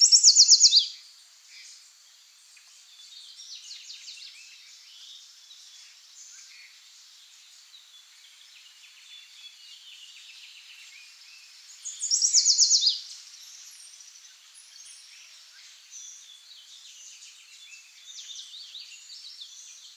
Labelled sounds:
American Yellow Warbler (Setophaga aestiva)
- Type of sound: song